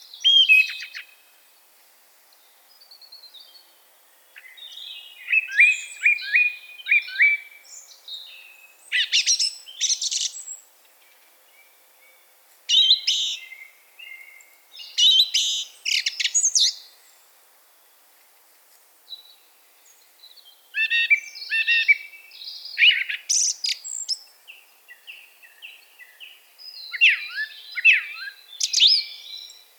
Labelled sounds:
Song Thrush (Turdus philomelos)
- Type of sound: song